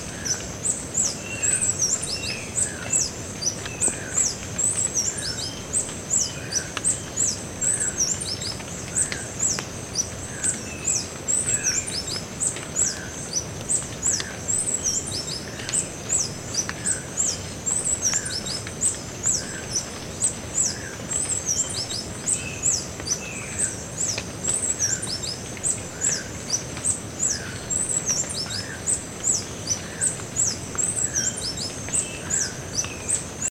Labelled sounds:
Stripe-throated Hermit (Phaethornis striigularis)
- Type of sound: song